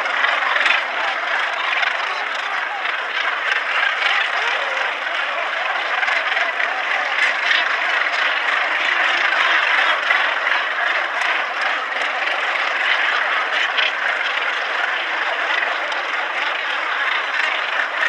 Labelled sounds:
Northern Gannet (Morus bassanus)
- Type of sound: call